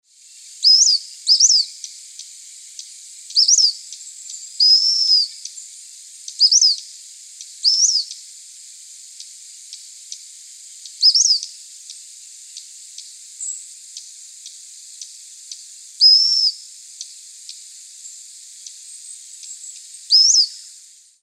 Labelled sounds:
Patagonian Tyrant (Colorhamphus parvirostris)
- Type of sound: song
- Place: PN Lago Puelo, Chubut, Argentina